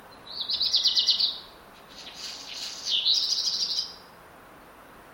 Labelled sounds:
Black Redstart (Phoenicurus ochruros)
- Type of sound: song
- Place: Troyes, Aube, Grand Est, France
- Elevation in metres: 120
- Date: 2020-03-24 07:00